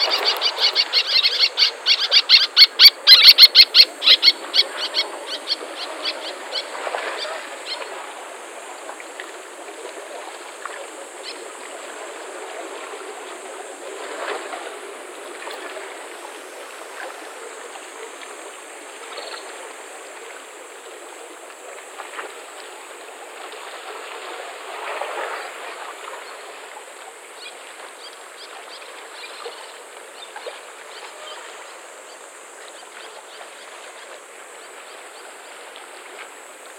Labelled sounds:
Little Tern (Sternula albifrons)
- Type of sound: call, flight call
- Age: adult
- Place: Chek Jawa, Pulau Ubin, Singapore
- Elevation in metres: 20
- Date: 2023-04-24 10:30